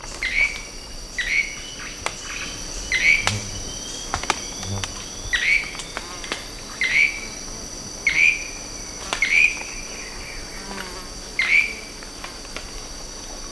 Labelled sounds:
Snow-capped Manakin (Lepidothrix nattereri)
- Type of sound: call
- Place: Noel Kempff Mercado National Park, Huanchaca Dos, Bolivia
- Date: 2002-11-13 06:20
- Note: Distance to mike: 10 m. series of calls, male. Habitat: Evergreen lowland forest, Gallery forest. Ref: NKM08A220